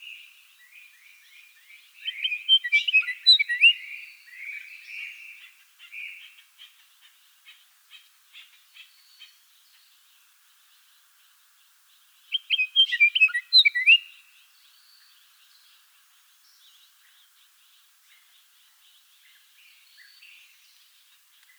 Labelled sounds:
Scott's Oriole (Icterus parisorum)
- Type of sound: song